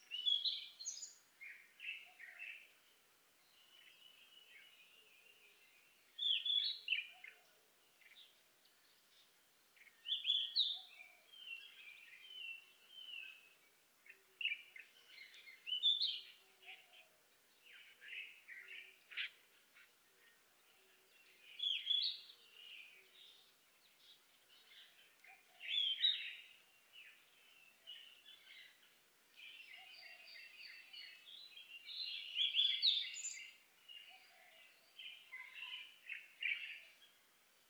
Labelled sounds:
Yellow-rumped Flycatcher (Ficedula zanthopygia)
- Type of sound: song